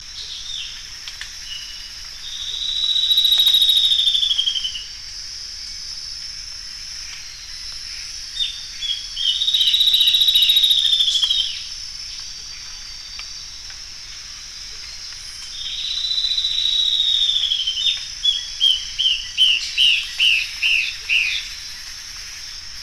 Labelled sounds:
Spot-winged Antbird (Myrmelastes leucostigma)
- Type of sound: song
- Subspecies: subplumbeus
- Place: Gareno Lodge, Napo, Ecuador
- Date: 2006-02-17 07:15
- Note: ID certainty 90%. (Archiv. tape 192 side B track 14 seq. A)